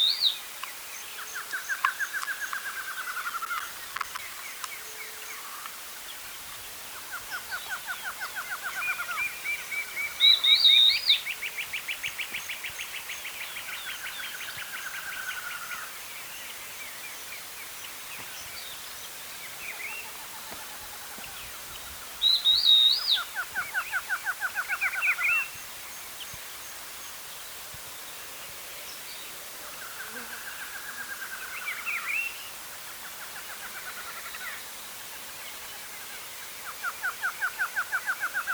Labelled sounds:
Stripe-backed Antbird (Myrmorchilus strigilatus)
- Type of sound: song